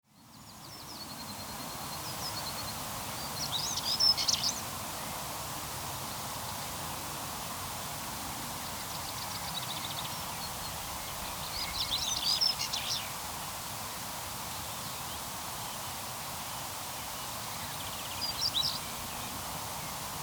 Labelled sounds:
European Stonechat (Saxicola rubicola)
- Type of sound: song
- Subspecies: hibernans
- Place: Send, Surrey, England, United Kingdom
- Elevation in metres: 20
- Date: 2007-04-18 19:00